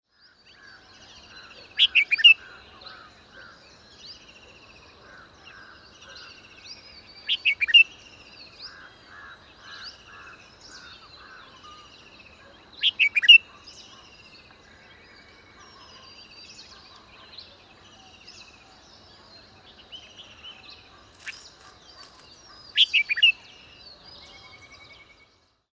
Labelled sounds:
Himalayan Bulbul (Pycnonotus leucogenys)